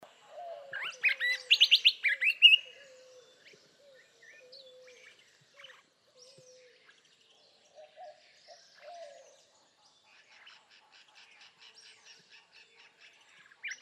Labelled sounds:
Curve-billed Thrasher (Toxostoma curvirostre)
- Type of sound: call, song
- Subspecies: maculatum
- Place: Arroyo Mentidero y Rio Cuchujaqui, Sonora, Mexico
- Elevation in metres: 200
- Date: 2018-07-24 05:47